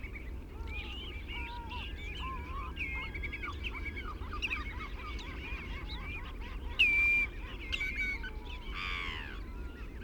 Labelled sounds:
Black-headed Gull (Chroicocephalus ridibundus)
- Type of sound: call